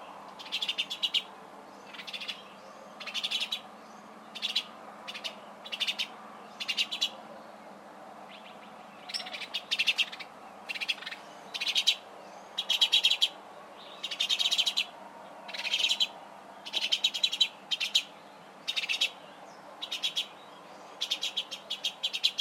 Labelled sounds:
House Sparrow (Passer domesticus)
- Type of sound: alarm call